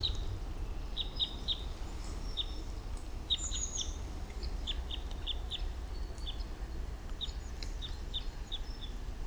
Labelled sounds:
Red Crossbill (Loxia curvirostra)